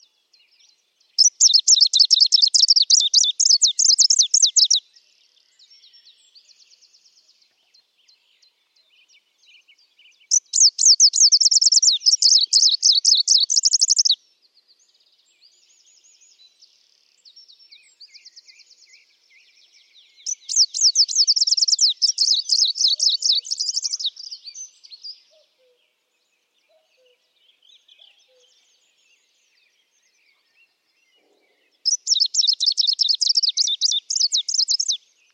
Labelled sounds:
Greenish Warbler (Phylloscopus trochiloides)
- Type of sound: song
- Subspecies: viridanus
- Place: Gruyères, La Gruyère, Canton of Fribourg, Switzerland
- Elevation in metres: 1400
- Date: 2014-06-02 08:30
- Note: Same bird as XC180477